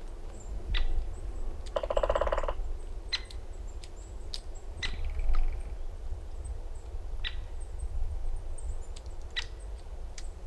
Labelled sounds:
Great Spotted Woodpecker (Dendrocopos major)